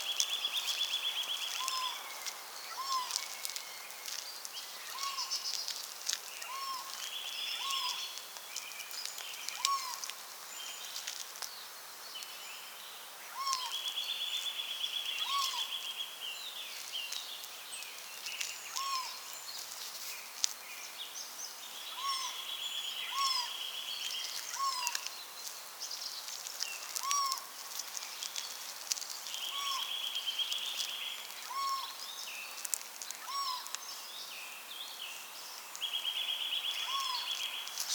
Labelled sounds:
Eurasian Jay (Garrulus glandarius)